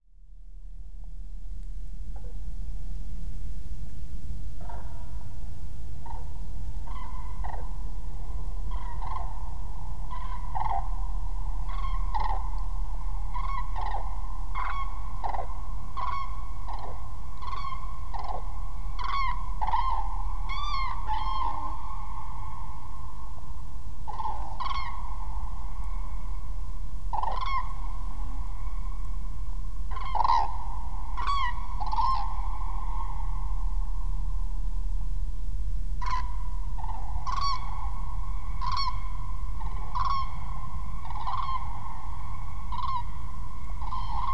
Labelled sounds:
Common Crane (Grus grus)
- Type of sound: nocturnal flight call
- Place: Robertsfors Ö, Robertsfors Municipality, Västerbottens län, Sweden
- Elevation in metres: 0
- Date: 2022-08-18 02:00